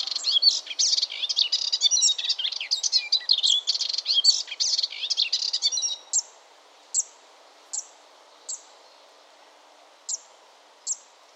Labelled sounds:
Melodious Warbler (Hippolais polyglotta)
- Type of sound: song